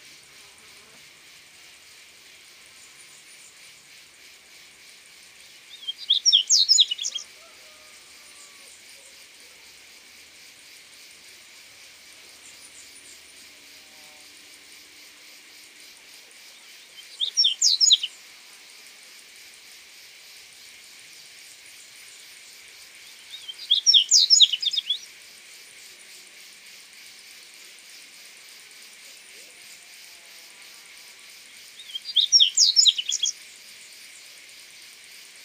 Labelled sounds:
Yellow-bellied Seedeater (Sporophila nigricollis)
- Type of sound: song